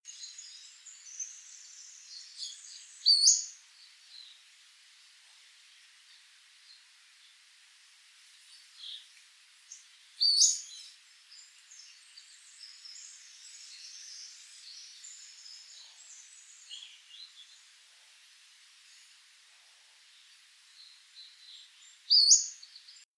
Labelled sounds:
Pacific-slope Flycatcher (Empidonax difficilis)
- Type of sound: song
- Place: Greater Vancouver A (near Vancouver), Greater Vancouver, British Columbia, Canada
- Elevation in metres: 50
- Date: 2017-05-24 07:00